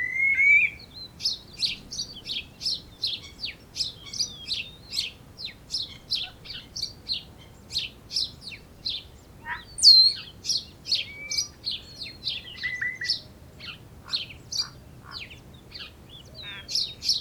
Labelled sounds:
House Sparrow (Passer domesticus)
- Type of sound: call